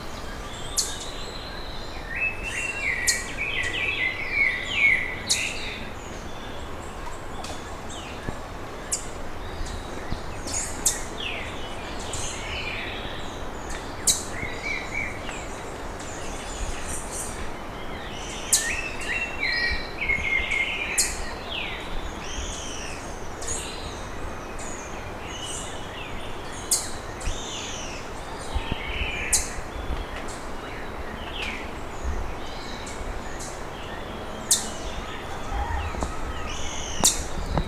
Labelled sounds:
Swallow Tanager (Tersina viridis)
- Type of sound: song
- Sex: male
- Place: near La Minca below RNA El Dorado, Sierra de Santa Marta, Magdalena, Colombia
- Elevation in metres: 800
- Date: 2016-04-03 09:00